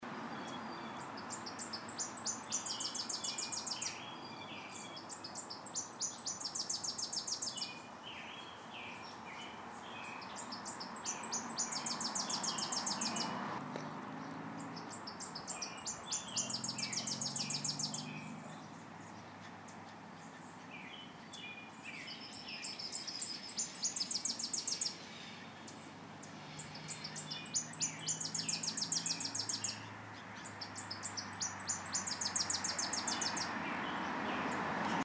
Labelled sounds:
Tennessee Warbler (Leiothlypis peregrina)
- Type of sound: song
- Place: Honness @ Slaterville Rd (near Ithaca), Tompkins County, New York, United States
- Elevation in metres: 240
- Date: 2020-05-20 11:00